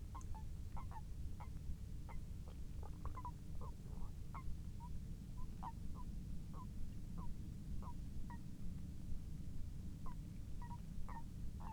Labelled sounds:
Common Toad (Bufo bufo)
- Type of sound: advertisement call